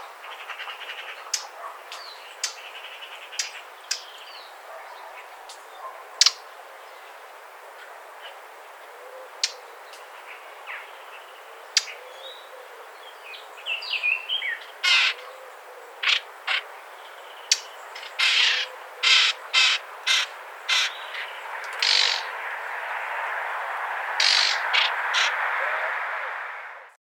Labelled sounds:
Marsh Warbler (Acrocephalus palustris)
- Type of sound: call